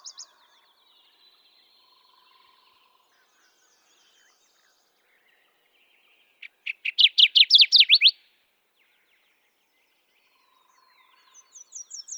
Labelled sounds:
Kirtland's Warbler (Setophaga kirtlandii)
- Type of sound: song